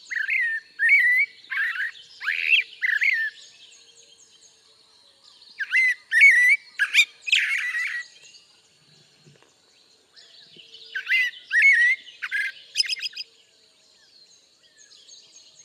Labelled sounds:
Rufous-backed Thrush (Turdus rufopalliatus)
- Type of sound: song